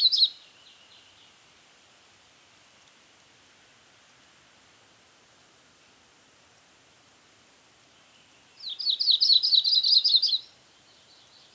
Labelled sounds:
Audubon's Warbler (Setophaga auduboni)